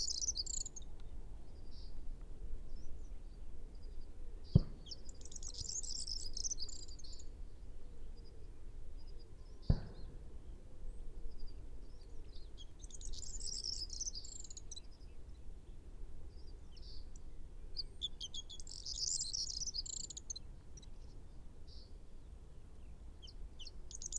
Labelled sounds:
Corn Bunting (Emberiza calandra)
- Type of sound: song